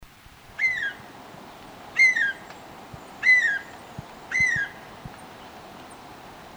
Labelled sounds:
Subtropical Cacique (Cacicus uropygialis)
- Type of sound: call
- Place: Cabañas San Isidro, Cosanga, Napo, Ecuador
- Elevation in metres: 2000
- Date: 1998-10-13